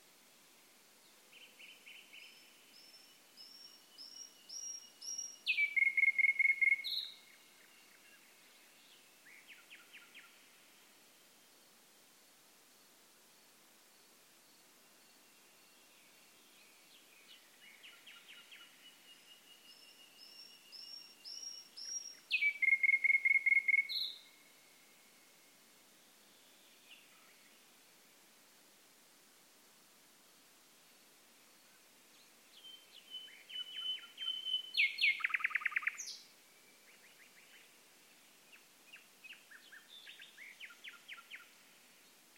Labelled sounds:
Common Nightingale (Luscinia megarhynchos)
- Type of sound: song